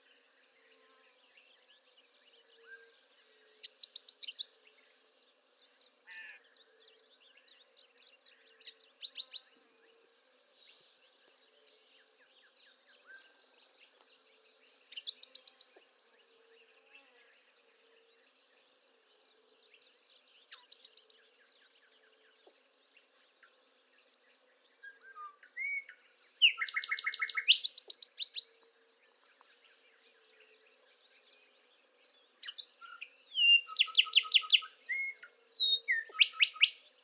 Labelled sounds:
Sinaloa Wren (Thryophilus sinaloa)
- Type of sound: song